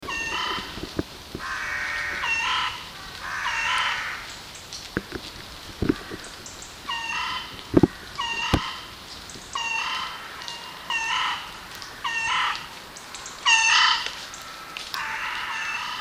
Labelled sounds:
Carrion Crow (Corvus corone)
- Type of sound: call
- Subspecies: corone
- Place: Biscarrosse, Landes, Aquitaine, France
- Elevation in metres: 20
- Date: 2013-10-14 11:00
- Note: Several crows flying high above the pine trees and calling loudly. One of them was pursuing another one. Maybe some territorial behaviour. As resident species, they probably maintain and defend the territory all year round. Pine forest near lakes